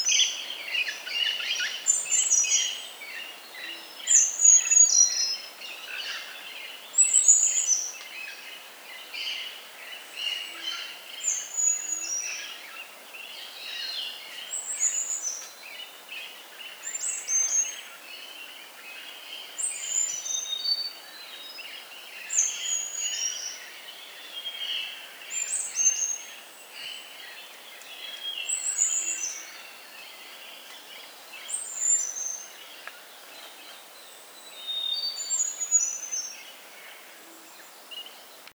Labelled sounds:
Snowy-browed Flycatcher (Ficedula hyperythra)
- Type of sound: song